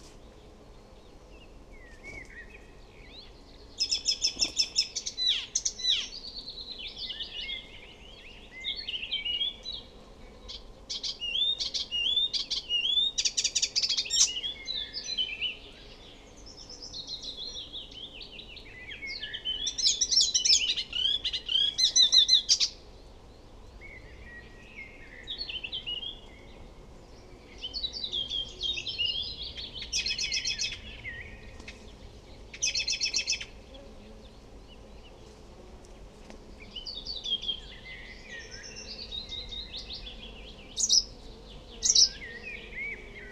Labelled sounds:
Icterine Warbler (Hippolais icterina)
- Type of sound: song